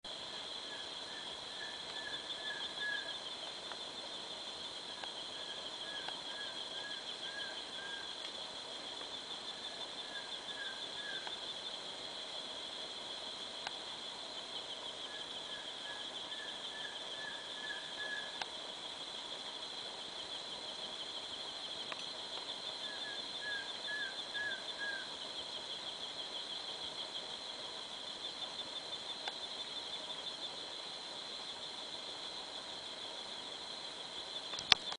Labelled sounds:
Gorgeted Wood Quail (Odontophorus strophium)
- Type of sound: call
- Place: Municipio de Galan (Santander), Colombia
- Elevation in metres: 2010